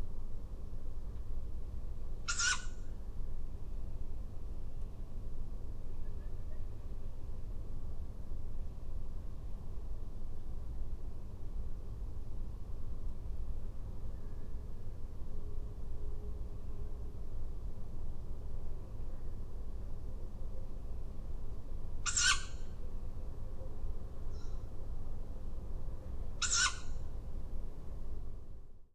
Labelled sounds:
Tawny Owl (Strix aluco)
- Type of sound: begging call